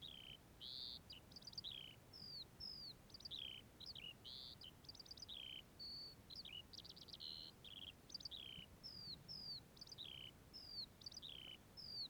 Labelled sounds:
Eurasian Skylark (Alauda arvensis)
- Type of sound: song